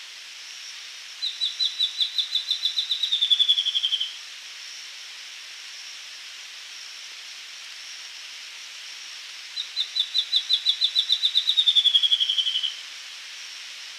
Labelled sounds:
Rufous-faced Antbird (Myrmelastes rufifacies)
- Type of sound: song